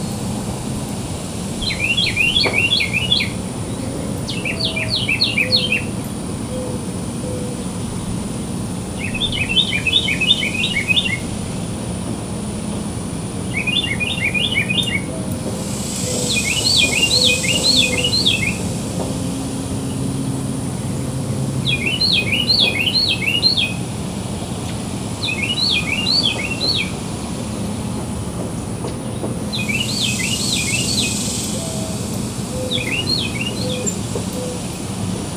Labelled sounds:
Carolina Wren (Thryothorus ludovicianus)
- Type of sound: song
- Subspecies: ludovicianus
- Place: La Porte, Texas, United States
- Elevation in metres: 4
- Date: 2010-06-18
- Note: Normalized